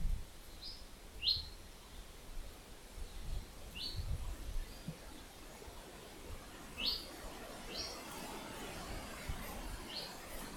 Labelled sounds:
Cardinal Myzomela (Myzomela cardinalis)
- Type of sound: call
- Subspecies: cardinalis
- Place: Nusemetu conservation area, Vanuatu
- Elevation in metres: 240
- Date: 2020-09-20 08:30